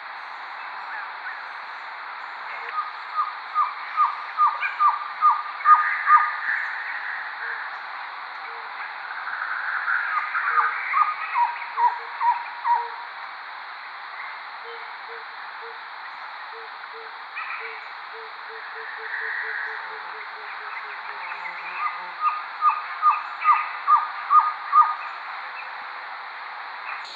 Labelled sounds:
Bar-tailed Trogon (Apaloderma vittatum)
- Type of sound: song